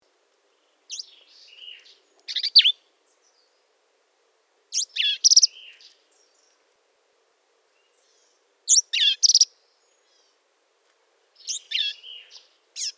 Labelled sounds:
Black-capped Vireo (Vireo atricapilla)
- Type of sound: song
- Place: near Rocksprings, Edwards Co., Texas, United States
- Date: 2009-05-29 15:30